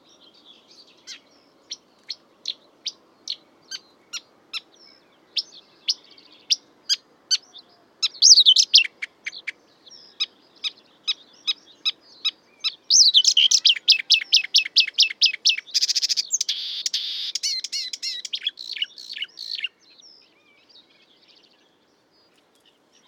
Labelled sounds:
Marsh Warbler (Acrocephalus palustris)
- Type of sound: song